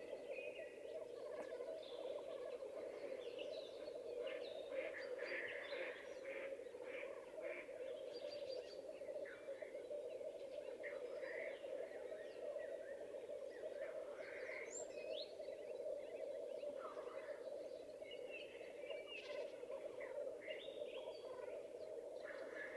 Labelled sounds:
Black Grouse (Lyrurus tetrix)
- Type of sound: lekking/play